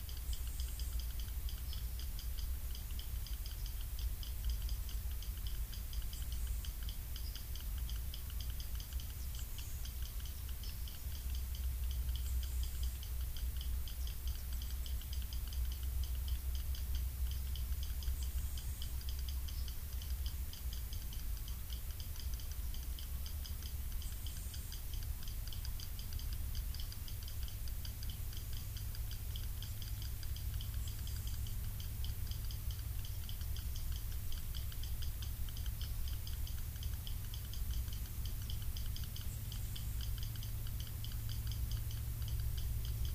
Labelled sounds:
Yellow Rail (Coturnicops noveboracensis)
- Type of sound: song